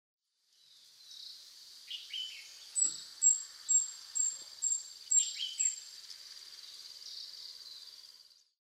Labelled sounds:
Speckled Piculet (Picumnus innominatus)
- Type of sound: song
- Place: Mohan area, Corbett NP buffer zone, Uttarakhand, India
- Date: 2019-04-10 17:30